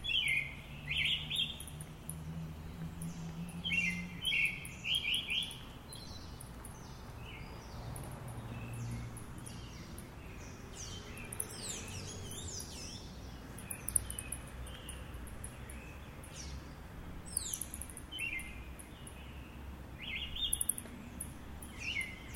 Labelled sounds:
Black-billed Thrush (Turdus ignobilis)
- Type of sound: dawn song